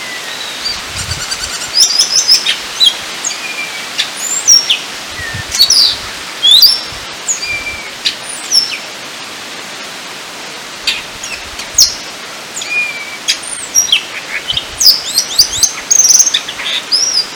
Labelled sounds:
Epaulet Oriole (Icterus cayanensis)
- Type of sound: song
- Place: Pousada Rio Trombetas, Brazil
- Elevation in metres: 80
- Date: 2017-05-19 16:00
- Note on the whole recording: Habitat. the birds (2), make "home" in the Palm - name portuguese "Bacabeira"